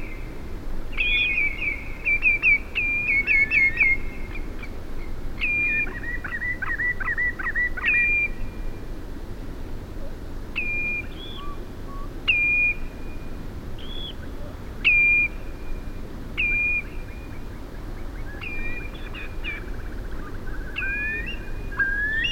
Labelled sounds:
Common Greenshank (Tringa nebularia)
- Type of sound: call